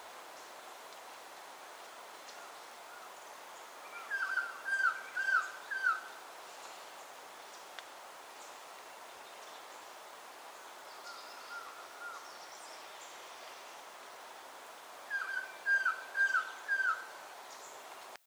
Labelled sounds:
Collared Trogon (Trogon collaris)
- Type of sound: song